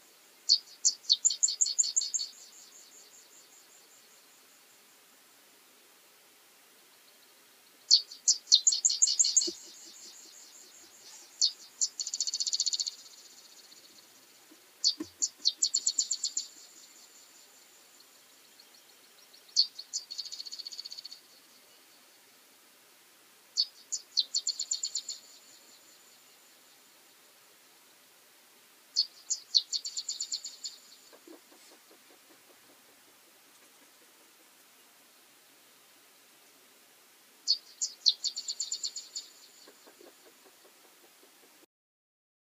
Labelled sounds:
Sedge Wren (Cistothorus stellaris)
- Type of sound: song